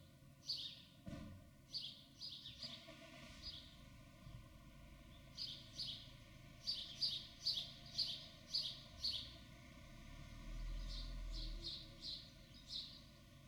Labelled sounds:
House Sparrow (Passer domesticus)